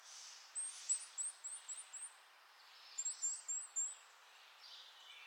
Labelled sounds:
Cape May Warbler (Setophaga tigrina)
- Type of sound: song
- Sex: male
- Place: Secaucus, Hudson County, New Jersey, United States
- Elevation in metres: 0
- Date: 2016-05-14 11:30
- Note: song from 15m canopy